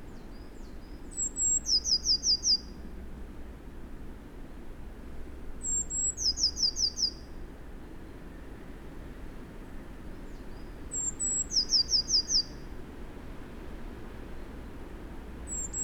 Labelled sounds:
Great Tit (Parus major)
- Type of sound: song